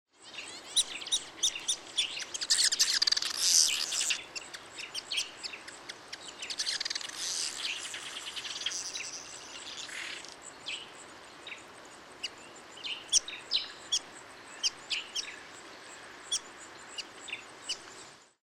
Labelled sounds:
Vitelline Masked Weaver (Ploceus vitellinus)
- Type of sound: song
- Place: Tujering, Gambia
- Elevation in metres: 20
- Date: 2018-06-25 07:30